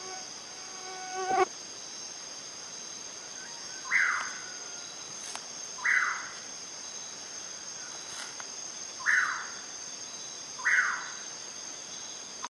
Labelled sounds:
Pauraque (Nyctidromus albicollis)
- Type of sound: song